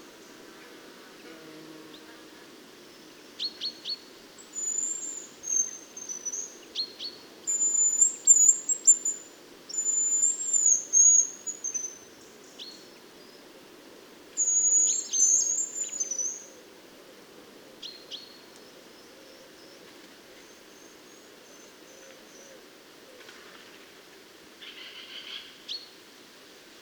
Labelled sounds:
Hazel Grouse (Tetrastes bonasia)